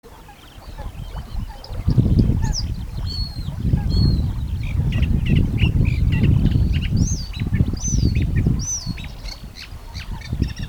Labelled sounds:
Moustached Warbler (Acrocephalus melanopogon)
- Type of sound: song
- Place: Priyutnenskiy rayon, Respublika Kalmykiya, Russian Federation
- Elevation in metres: 10
- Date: 2017-04-13 06:00